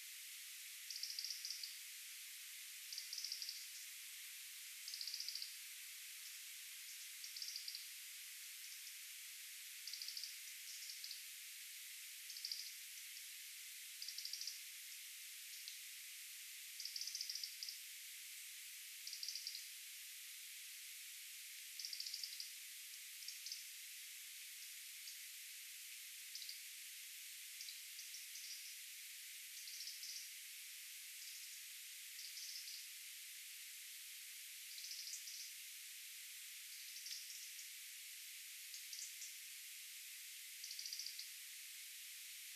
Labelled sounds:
European Robin (Erithacus rubecula)
- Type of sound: call